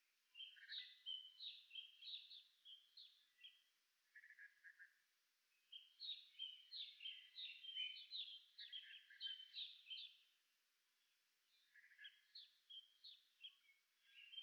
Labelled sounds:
Black Bulbul (Hypsipetes leucocephalus)
- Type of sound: call